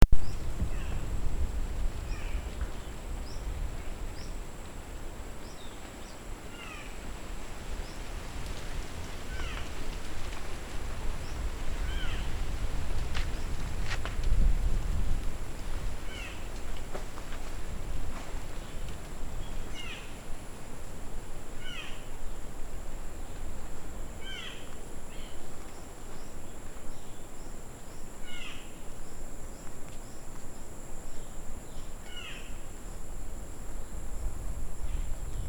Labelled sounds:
Mariana Crow (Corvus kubaryi)
- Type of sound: song
- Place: Alaguan Bay Lookout, Rota Island, United States
- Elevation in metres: 180
- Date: 2012-11-19 7:30